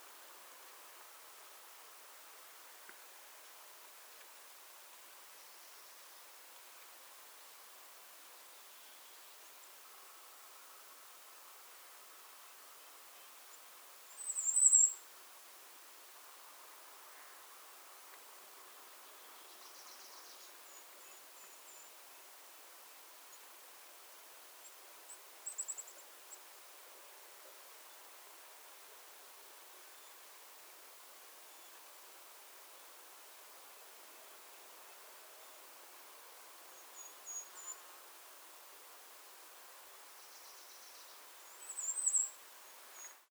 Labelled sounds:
Bay-breasted Warbler (Setophaga castanea)
- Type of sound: song